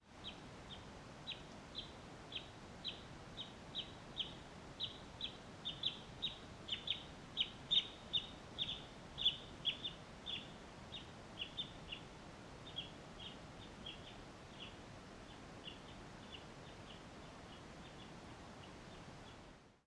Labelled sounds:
Parrot Crossbill (Loxia pytyopsittacus)
- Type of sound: flight call
- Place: Stor-Bränntjärnmyran, Vindeln Municipality, Västerbottens län, Sweden
- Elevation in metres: 220
- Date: 2020-10-18 09:00